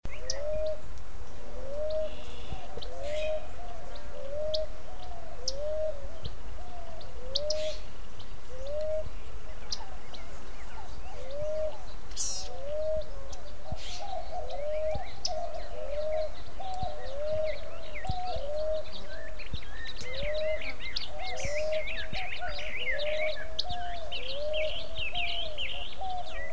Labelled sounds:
Common Ground Dove (Columbina passerina)
- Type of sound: song
- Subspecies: pallescens
- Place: Mexico El Salto, near Todos Santos, Baja Sur, Mexico
- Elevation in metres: 400
- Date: 2007-03-15 08:45